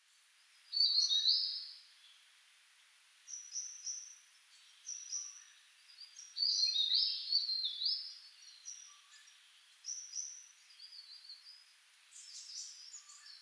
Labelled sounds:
Grey-headed Canary-flycatcher (Culicicapa ceylonensis)
- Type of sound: call, song
- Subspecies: calochrysea
- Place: Green Climbers Home, Thakhek, Khammouane, Laos
- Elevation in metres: 220
- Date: 2020-11-29 08:00